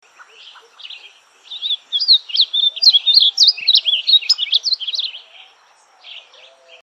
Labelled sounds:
Grey-crowned Yellowthroat (Geothlypis poliocephala)
- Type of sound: song
- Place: Finca Daniel, Costa Rica
- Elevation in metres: 600
- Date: 2002-07-17
- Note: alias: Guiraca caerulea